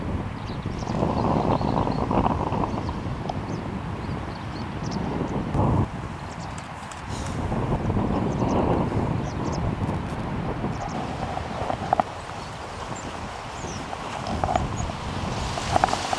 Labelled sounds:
Eastern Yellow Wagtail (Motacilla tschutschensis)
- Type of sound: call, flight call
- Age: juvenile
- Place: Brownwich Cliffs, Hampshire, England, United Kingdom
- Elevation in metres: 10
- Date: 2020-10-06 09:00
- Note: Monochrome 1st winter bird in field with Pied Wagtails, Western Yellow Wagtails etc. F5W didn't help, but it called a few times thankfully